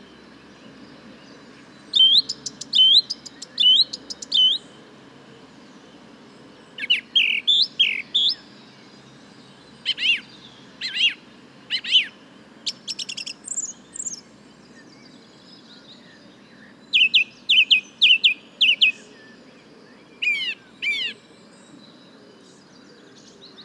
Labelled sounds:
Song Thrush (Turdus philomelos)
- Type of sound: song